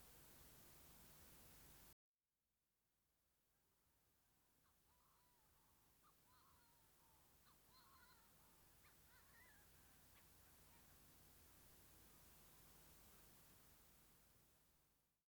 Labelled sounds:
Manx Shearwater (Puffinus puffinus)
- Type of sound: nocturnal flight call
- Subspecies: puffinus
- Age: adult
- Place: Rùm, Highland Council, Scotland, United Kingdom
- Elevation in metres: 10
- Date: 2021-09-06 00:08